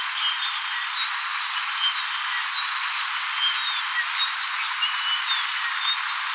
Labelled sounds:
Black-lored Cisticola (Cisticola nigriloris)
- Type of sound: song
- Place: Banda-cottage, forest edge, agricultur landscape, Mafwemiro forest, Mpwapwa, Dodoma Region, Tanzania
- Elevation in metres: 1864
- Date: 2019-06-17 08:43